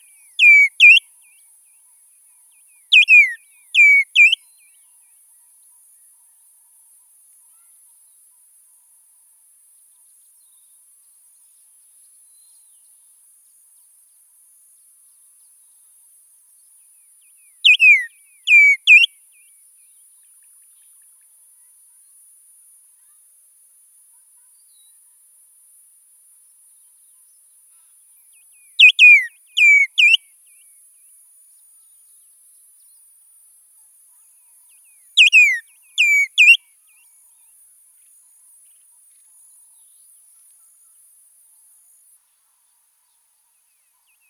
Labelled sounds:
African Emerald Cuckoo (Chrysococcyx cupreus)
- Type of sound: song